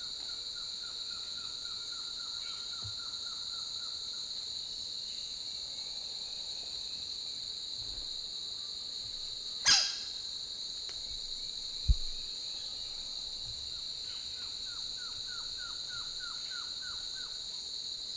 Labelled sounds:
Black-necked Red Cotinga (Phoenicircus nigricollis)